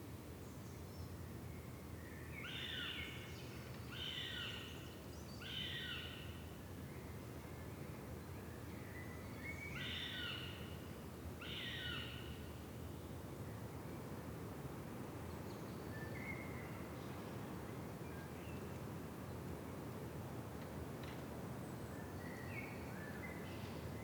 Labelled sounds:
Northern Goshawk (Accipiter gentilis)